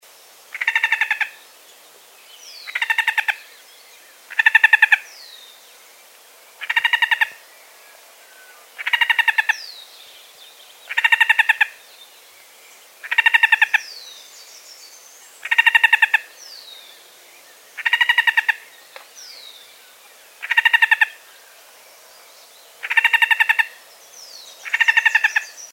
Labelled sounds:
Henna-hooded Foliage-gleaner (Clibanornis erythrocephalus)
- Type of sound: song
- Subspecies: erythrocephalus
- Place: Celica, Loja, Ecuador
- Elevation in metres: 1700
- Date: 2002-01-04 06:30